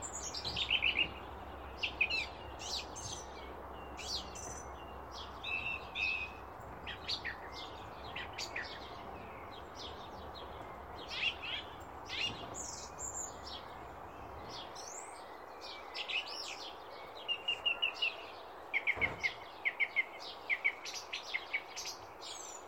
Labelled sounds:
Song Thrush (Turdus philomelos)
- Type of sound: song